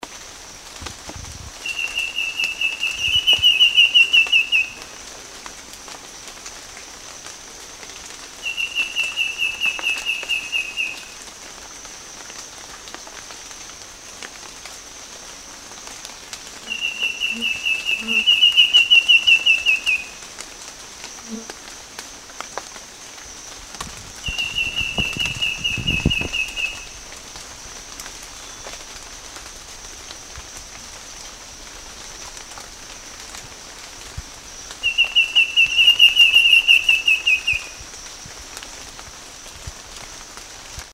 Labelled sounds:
Allpahuayo Antbird (Percnostola arenarum)
- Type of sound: call, song
- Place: Allpahuayo Mishana National Reserve, Loreto, Peru
- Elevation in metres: 100
- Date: 2008-11-28 10:00